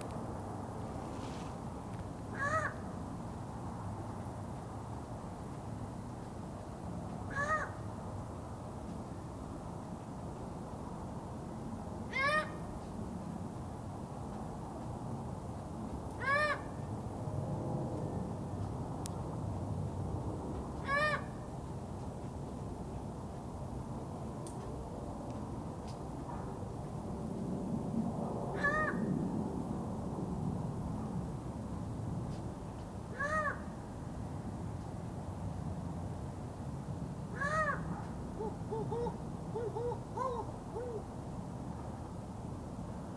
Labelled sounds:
Great Horned Owl (Bubo virginianus)
- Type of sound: call